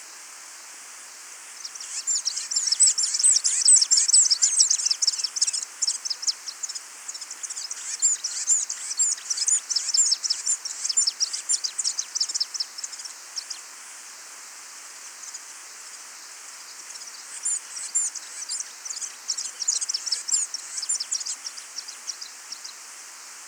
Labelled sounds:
Long-tailed Reed Finch (Donacospiza albifrons)